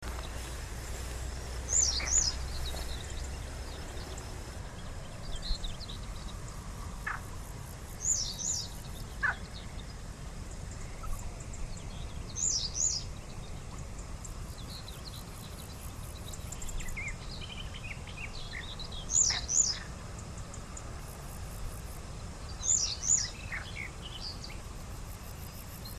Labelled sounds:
Western Yellow Wagtail (Motacilla flava)
- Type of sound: song
- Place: Donões, Montalegre, Vila Real, Portugal
- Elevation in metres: 950
- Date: 2018-07-07 10:12